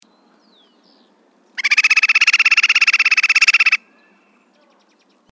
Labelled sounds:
Andean Flicker (Colaptes rupicola)
- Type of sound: song
- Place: Chucuita, Lake Titicaca, Puno, Peru
- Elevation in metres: 3850
- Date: 2009-11-04 08:00